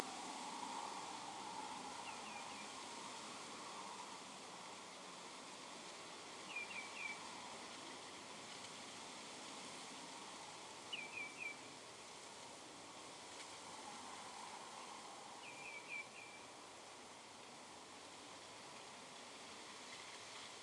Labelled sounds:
Common Greenshank (Tringa nebularia)
- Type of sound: nocturnal flight call
- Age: adult
- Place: Municipal District of East Cork (near Ballymacoda), Cork, County Cork, Ireland
- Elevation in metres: 40
- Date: 2023-09-12 03:00